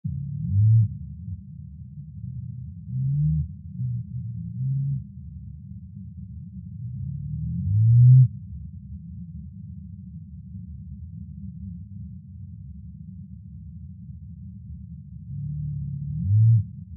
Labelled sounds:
Great Curassow (Crax rubra)
- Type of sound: song
- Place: Santa Rosa National Park, Costa Rica
- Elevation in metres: 300
- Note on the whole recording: Very deep growling